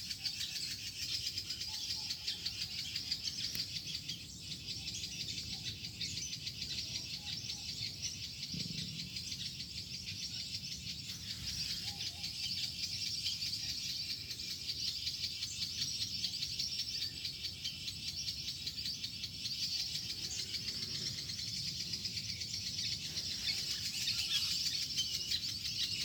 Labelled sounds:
Bar-breasted Honeyeater (Ramsayornis fasciatus)
- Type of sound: call